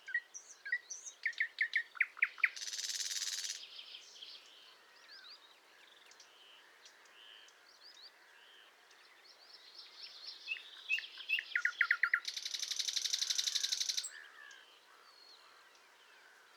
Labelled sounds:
Thrush Nightingale (Luscinia luscinia)